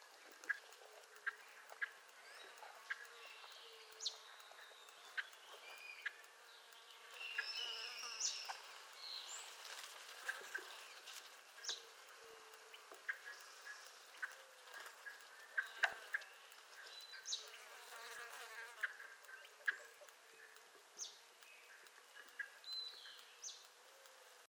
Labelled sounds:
Rufous-backed Thrush (Turdus rufopalliatus)